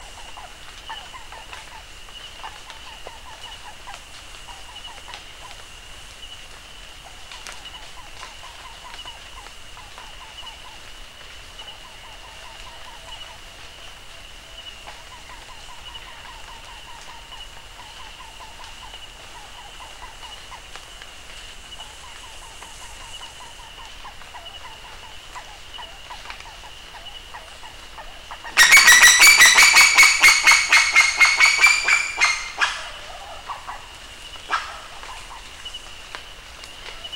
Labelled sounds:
Band-tailed Guan (Penelope argyrotis)
- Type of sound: alarm call, call
- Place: Sierra de Aroa, Yaracuy, Venezuela
- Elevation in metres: 1400
- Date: 2003-07-24 06:00
- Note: ID certainty 100%. (Archiv. tape 171 side B track 21 seq. B)